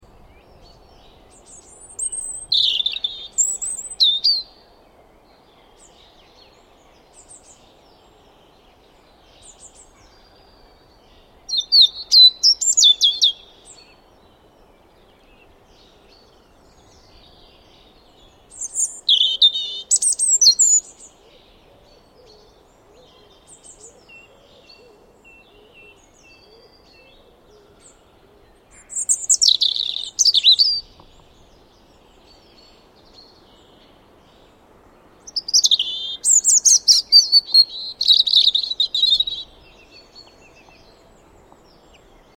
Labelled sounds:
European Robin (Erithacus rubecula)
- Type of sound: song
- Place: Northaw, Herts, United Kingdom
- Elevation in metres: 100
- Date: 2010-04-04